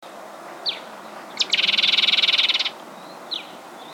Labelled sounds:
Ashy Tit (Melaniparus cinerascens)
- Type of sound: call
- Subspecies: cinerascens
- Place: Benfontijn Gamereserve, Lejweleputswa, Free State, South Africa
- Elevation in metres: 1200
- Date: 2013-01-31
- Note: Sparrow in the back ground not seen, seems to be grey-heaed sparrow, but cape sparrow not fully excluded